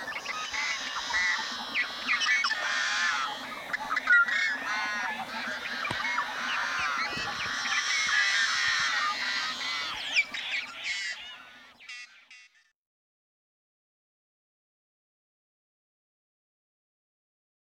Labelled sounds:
Yellow-headed Blackbird (Xanthocephalus xanthocephalus)
- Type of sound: song